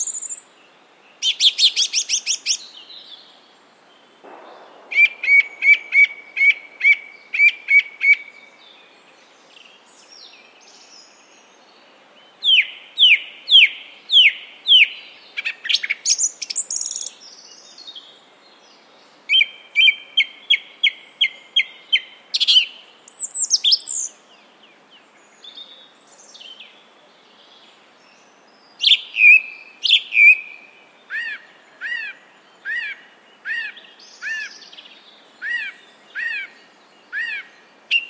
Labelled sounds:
Song Thrush (Turdus philomelos)
- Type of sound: song